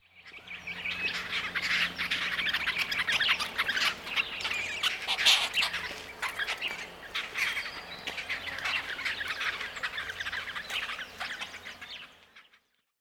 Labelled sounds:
White-browed Babbler (Pomatostomus superciliosus)
- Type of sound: call
- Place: Hillston, New South Wales, Australia
- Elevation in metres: 120
- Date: 2013-10-11 10:00